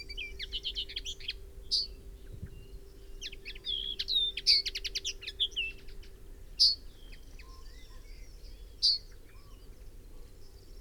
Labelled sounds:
Common Linnet (Linaria cannabina)
- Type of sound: call, song
- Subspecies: cannabina
- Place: Ryedale District (near West Lutton), North Yorkshire, England, United Kingdom
- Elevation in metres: 90
- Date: 2018-04-15 05:36